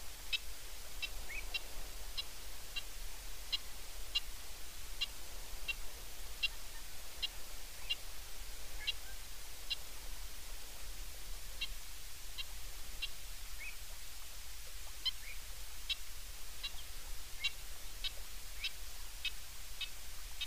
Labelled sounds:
Black-winged Stilt (Himantopus himantopus)
- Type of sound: call